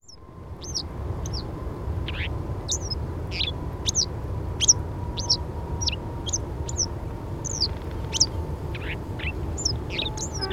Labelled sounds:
Western Yellow Wagtail (Motacilla flava)
- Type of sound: song
- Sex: male
- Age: adult
- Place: Wulumuqi, China
- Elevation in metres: 800
- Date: 2018-05-15 11:00